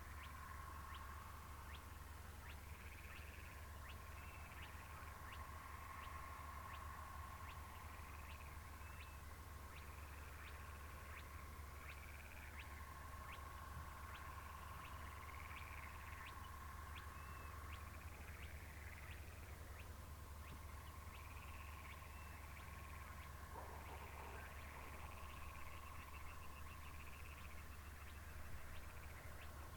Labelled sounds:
Spotted Crake (Porzana porzana)
- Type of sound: song